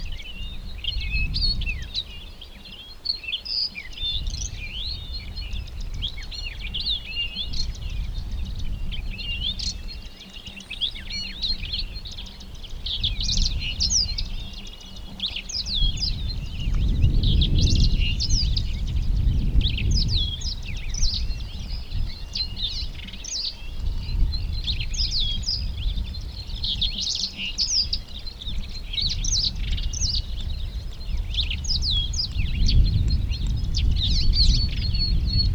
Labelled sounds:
Melodious Lark (Mirafra cheniana)